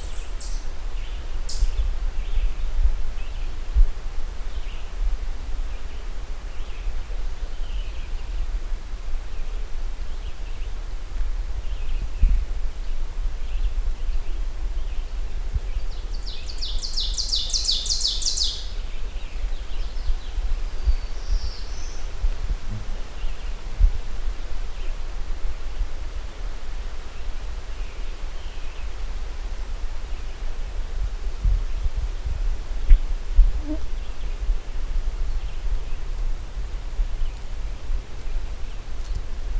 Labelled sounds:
Ovenbird (Seiurus aurocapilla)
- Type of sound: song